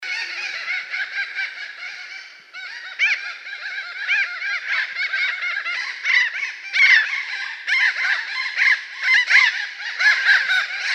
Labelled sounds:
Thick-billed Parrot (Rhynchopsitta pachyrhyncha)
- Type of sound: call
- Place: Cerro Cinco Millas, near Madera, Chihuahua, Mexico
- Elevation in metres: 2600
- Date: 2013-08-10 10:39
- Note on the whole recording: calls of birds at a colony; birds perched and in flight